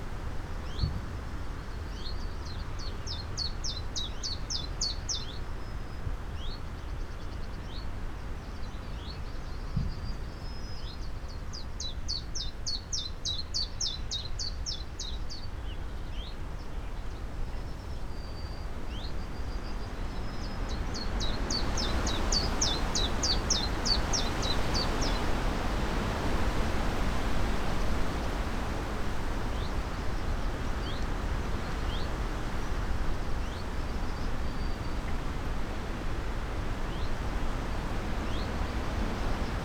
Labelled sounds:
Common Chiffchaff (Phylloscopus collybita)